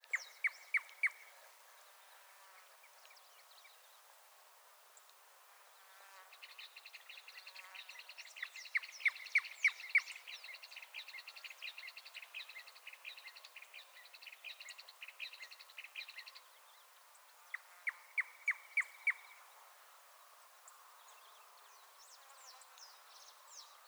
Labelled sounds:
Sandy Gallito (Teledromas fuscus)
- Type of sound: song
- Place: Cafayate, Salta, Argentina
- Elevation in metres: 1600
- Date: 2017-11-12 08:35
- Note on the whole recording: Bird singing in sandy and thorny bushland. Playback was used briefly